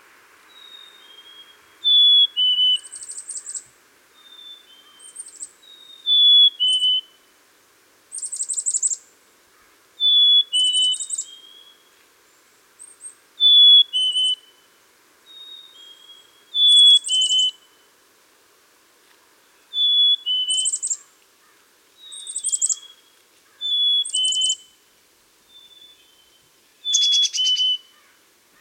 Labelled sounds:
Black-capped Chickadee (Poecile atricapillus)